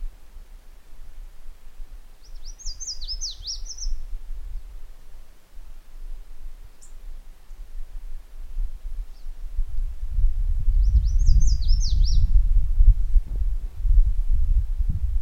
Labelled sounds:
Red-faced Warbler (Cardellina rubrifrons)
- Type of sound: song
- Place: E Upper Bear Wallow Rd, Mount Lemmon, Pima County, Arizona, United States
- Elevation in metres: 2400
- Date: 2019-04-22 10:00